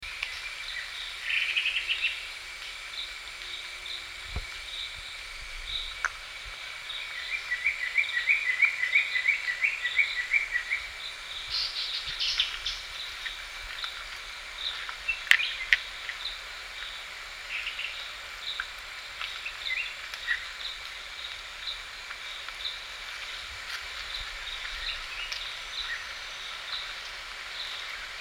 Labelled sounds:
Malabar Woodshrike (Tephrodornis sylvicola)
- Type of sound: song
- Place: Cotigao Wildlife Sanctuary, South Goa, Goa, India
- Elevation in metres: 550
- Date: 2016-08-21 08:30